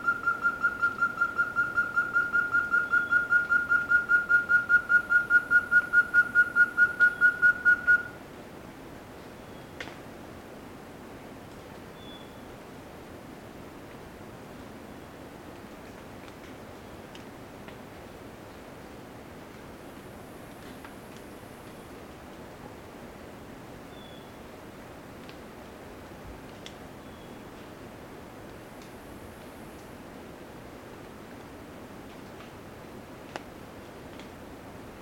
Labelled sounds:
Schwartz's Antthrush (Chamaeza turdina)
- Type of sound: song